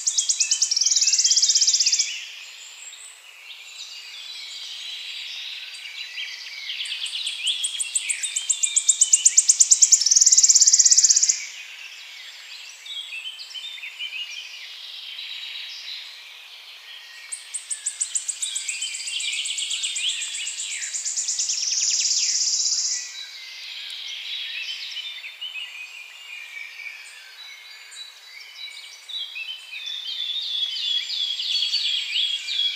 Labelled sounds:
Wood Warbler (Phylloscopus sibilatrix)
- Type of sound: song